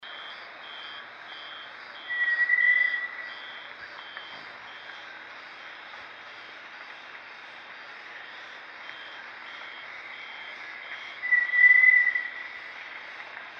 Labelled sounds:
Little Tinamou (Crypturellus soui)
- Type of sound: call
- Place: Parque Estadual Chandless, Santa Rosa do Purus, Acre, Brazil
- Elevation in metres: 265
- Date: 2008-08-04 18:50
- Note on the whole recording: DCB 625-17, two individuals